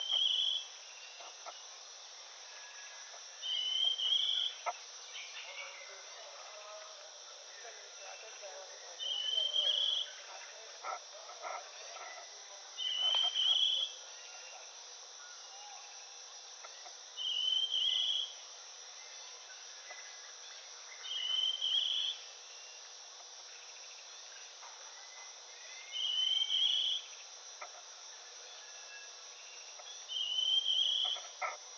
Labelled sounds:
Grey Tit-Flycatcher (Myioparus plumbeus)
- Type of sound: song
- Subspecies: plumbeus
- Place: Makerere University Biological Field Station, Kyenjojo, Western Region, Uganda
- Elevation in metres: 1500
- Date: 2013-03-09 06:45